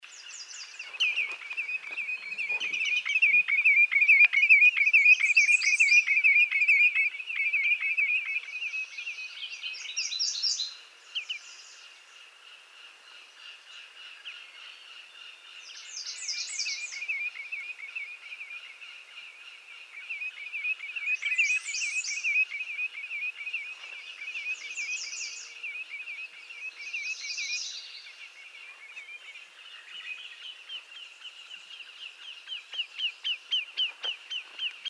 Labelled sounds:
Lesser Yellowlegs (Tringa flavipes)
- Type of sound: call
- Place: near Del Rio, near Chetwynd, British Columbia, Canada
- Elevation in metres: 700
- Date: 2014-06-18 20:54
- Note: three birds in chasing flight, social context unclear (in a potential breeding area); Greater Yellowlegs in background and at end (also breeding there)